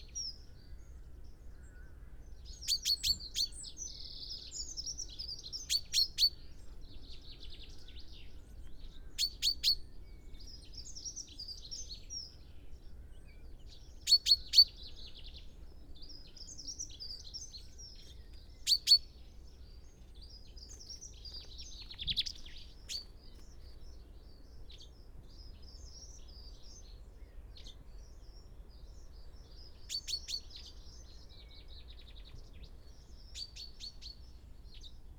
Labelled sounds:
Common Chaffinch (Fringilla coelebs)
- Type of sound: call